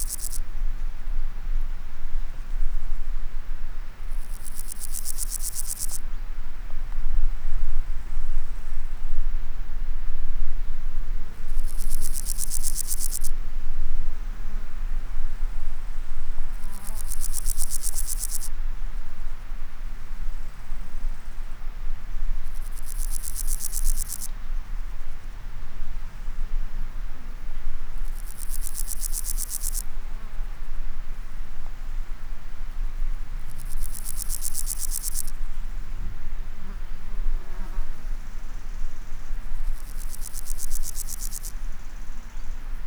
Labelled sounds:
Meadow Grasshopper (Pseudochorthippus parallelus)
- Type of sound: calling song